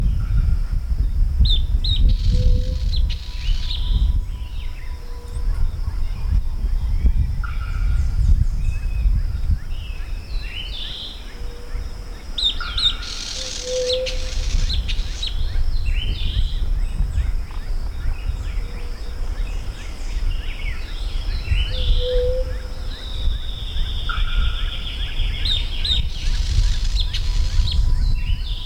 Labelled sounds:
Klages's Antbird (Drymophila klagesi)
- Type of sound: song
- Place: Serrania de San Luis, Falcon, Venezuela
- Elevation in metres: 1000
- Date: 1995-04-30 09:15
- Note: ID certainty 100%. (Archiv. tape 17 side A track 29 seq. A)